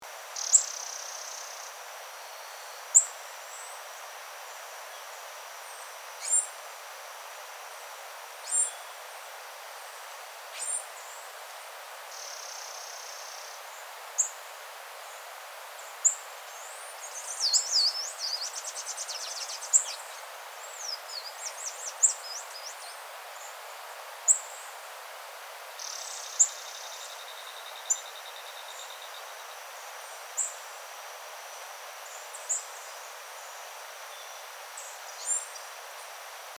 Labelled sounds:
Black-chinned Mountain Tanager (Anisognathus notabilis)
- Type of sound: call
- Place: Road to San Jose del Palmar, Serrania de las Paraguas, Choco, Colombia
- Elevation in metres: 1800
- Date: 2008-07-31 13:30